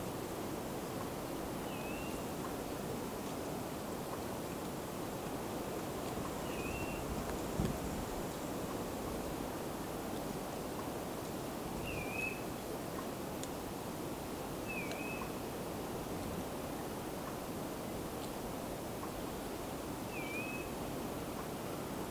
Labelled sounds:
Grey Plover (Pluvialis squatarola)
- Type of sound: call, flight call, nocturnal flight call
- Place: Filey, North Yorkshire, England, United Kingdom
- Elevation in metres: 40
- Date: 2020-10-11 02:03